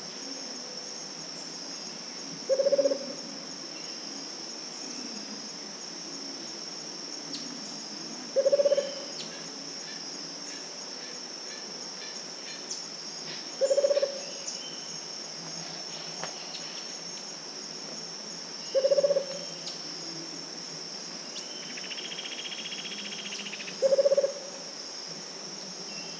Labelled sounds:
Rufous-capped Motmot (Baryphthengus ruficapillus)